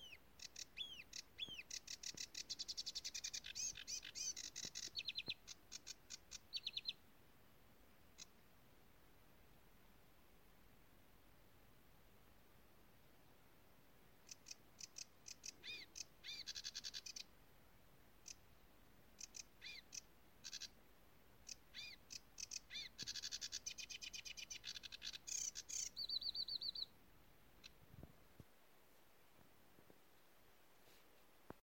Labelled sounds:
Sedge Warbler (Acrocephalus schoenobaenus)
- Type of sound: song